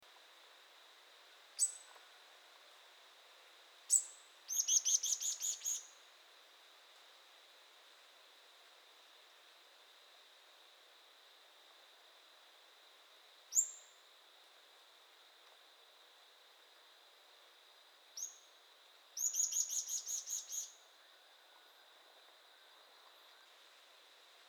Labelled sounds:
Yellow-olive Flatbill (Tolmomyias sulphurescens)
- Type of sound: call?
- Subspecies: peruvianus
- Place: Afluente, San Martin, Peru
- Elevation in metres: 1400
- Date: 2010-01-02 10:00